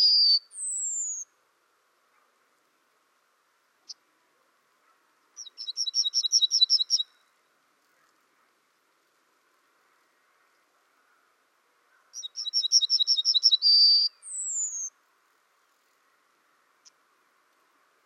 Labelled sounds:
Yellowhammer (Emberiza citrinella)
- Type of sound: song